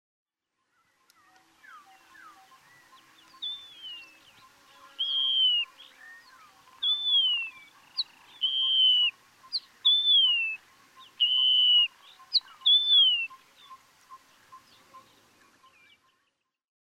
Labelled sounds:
Angolan Lark (Mirafra angolensis)